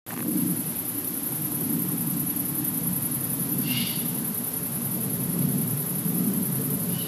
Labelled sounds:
Eurasian Eagle-Owl (Bubo bubo)
- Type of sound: begging call
- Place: North Rhine-Westphalia (near Witten), Arnsberg, Nordrhein-Westfalen, Germany
- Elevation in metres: 90
- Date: 2017-07-22 21:30